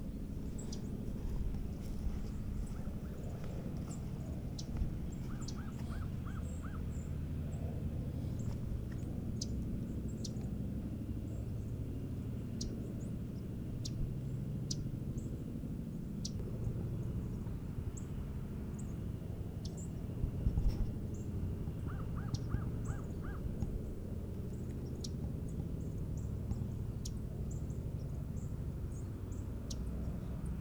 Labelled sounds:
Black-throated Grey Warbler (Setophaga nigrescens)
- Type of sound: call
- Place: National Colonial Farm (near Accokeek), Prince George's County, Maryland, United States
- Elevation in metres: 10
- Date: 2024-02-25 11:16